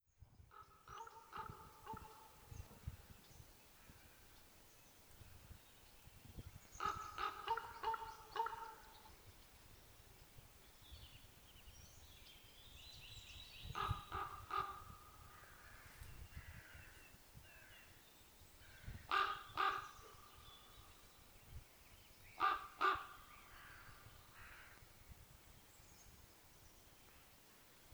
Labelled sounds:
Northern Raven (Corvus corax)
- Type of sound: flight call
- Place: Ripe di Civitella, TE, Italy
- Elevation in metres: 700
- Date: 2020-03-07 11:00